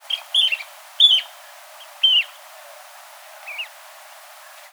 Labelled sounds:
Rufous-chested Plover (Charadrius modestus)
- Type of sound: alarm call
- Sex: male
- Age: adult
- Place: Huentelauquen, Chile
- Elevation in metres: 10
- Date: 2022-07-23 12:30